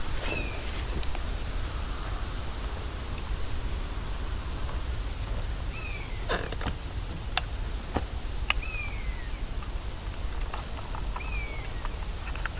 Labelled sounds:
Common Buzzard (Buteo buteo)
- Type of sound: call
- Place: Wouwse Plantage, Roosendaal, Noord-Brabant, Netherlands
- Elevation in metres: 10
- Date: 2020-09-04 13:57